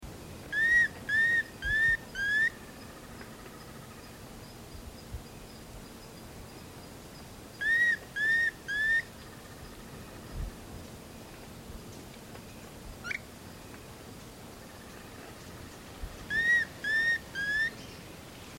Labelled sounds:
Planalto Tyrannulet (Phyllomyias fasciatus)
- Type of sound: song
- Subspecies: cearae
- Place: Brazil Araripe National Forest, Crato, Ceará State, Brazil
- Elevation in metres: 960
- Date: 2005-10-16 5:45